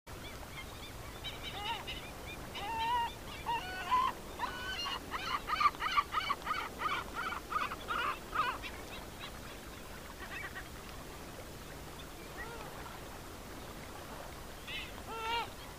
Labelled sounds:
Yellow-legged Gull (Larus michahellis)
- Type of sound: call
- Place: salinas de bonanza, sanlúcar de barrameda, cádiz, andalucía, Spain
- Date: 2016-06-18